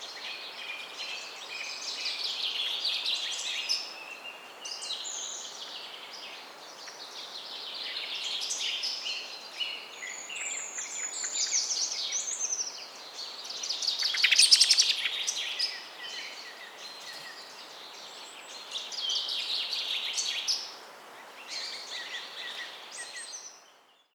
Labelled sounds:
Common Chaffinch (Fringilla coelebs)
- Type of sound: song